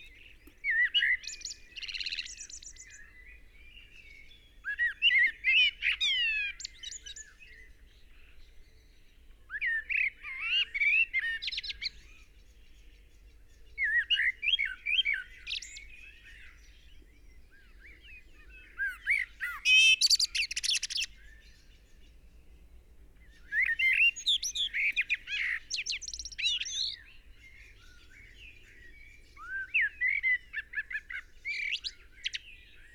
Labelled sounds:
Common Blackbird (Turdus merula)
- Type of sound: song